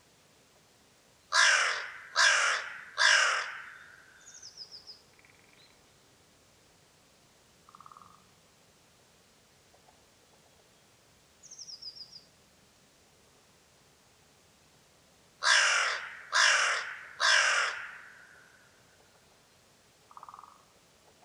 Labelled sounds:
Hooded Crow (Corvus cornix)
- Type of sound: call